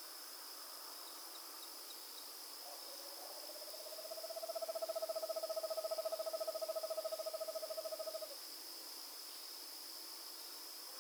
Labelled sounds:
Long-tufted Screech Owl (Megascops sanctaecatarinae)
- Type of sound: song